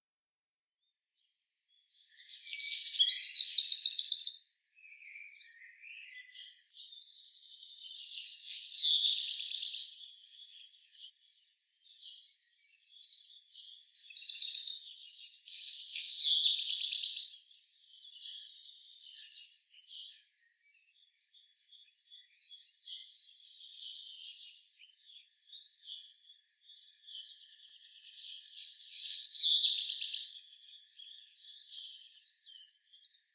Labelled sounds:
Black Redstart (Phoenicurus ochruros)
- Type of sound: song
- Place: Essen-Werden, Ruhrgebiet, Nordrhein-Westfalen, Germany
- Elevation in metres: 50
- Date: 2015-05-03 05:08